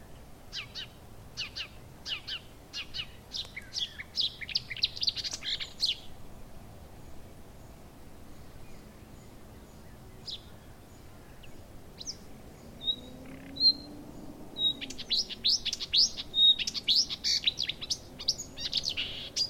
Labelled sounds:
Marsh Warbler (Acrocephalus palustris)
- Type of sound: imitation, song
- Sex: male
- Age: adult
- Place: Drégelypalánk, Levice, Nitriansky kraj, Hungary
- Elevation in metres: 130
- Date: 2016-06-11 06:20
- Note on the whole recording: The recording was not modified. A Marsh Warbler was singing in the weedy vegetation alongside the river Ipoly. Mimicry includes Eurasian Tree Sparrow, Blue Tit, Barn Swallow, Great Spotted Woodpecker, European Bee-eater, Great Tit